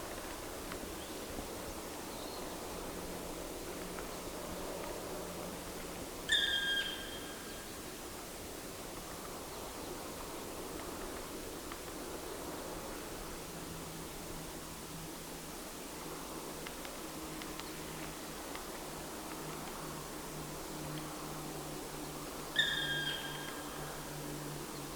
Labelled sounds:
Black Woodpecker (Dryocopus martius)